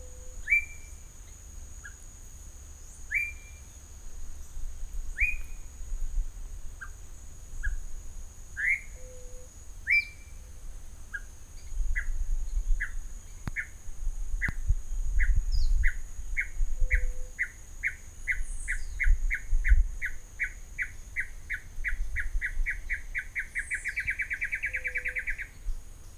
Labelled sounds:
Black-striped Sparrow (Arremonops conirostris)
- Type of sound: song
- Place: San Francisco Nature Reserve, Torti, Panama
- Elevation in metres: 320
- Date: 2017-06-06 08:31